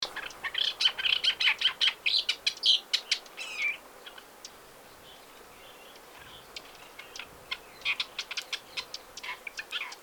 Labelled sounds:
Isabelline Shrike (Lanius isabellinus)
- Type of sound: song
- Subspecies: isabellinus
- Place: Khudat Lake, Khankhongor, Ömnögovi, Mongolia
- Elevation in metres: 1400
- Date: 2017-05-25 18:31